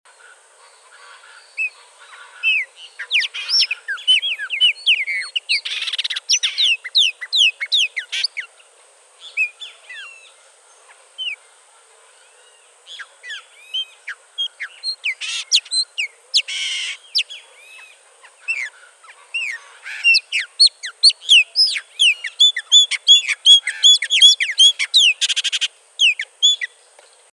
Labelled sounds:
Chopi Blackbird (Gnorimopsar chopi)
- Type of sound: song
- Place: Passo do Lontra, Pantanal de Miranda, MS, Brazil
- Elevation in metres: 90
- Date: 2014-08-17 16:30